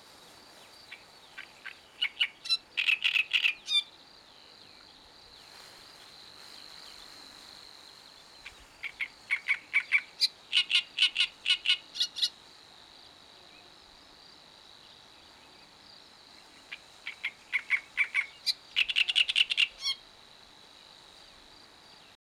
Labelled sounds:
Great Reed Warbler (Acrocephalus arundinaceus)
- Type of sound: song